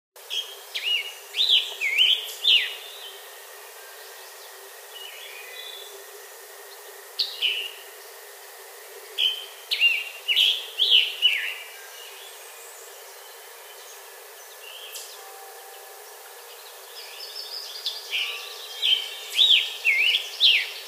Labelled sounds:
Scarlet Tanager (Piranga olivacea)
- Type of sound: call, song
- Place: Elsen's Hill, DuPage County, Illinois, United States
- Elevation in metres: 240
- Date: 2016-05-11 17:00